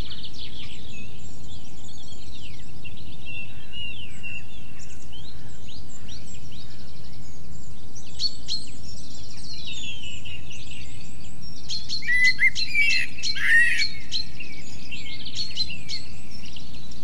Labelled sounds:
Common Blackbird (Turdus merula)
- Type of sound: song